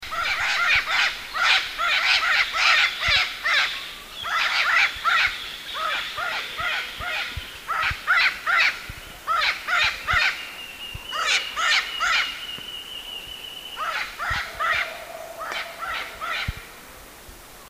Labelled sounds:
Vinaceous-breasted Amazon (Amazona vinacea)
- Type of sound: flight call
- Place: Reserva Feliciano Miguel Abdala, Brazil
- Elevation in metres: 400
- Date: 2015-08-12 08:00